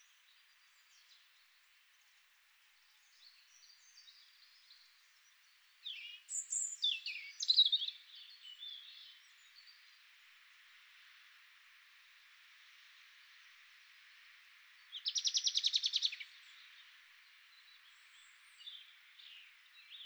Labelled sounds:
European Robin (Erithacus rubecula)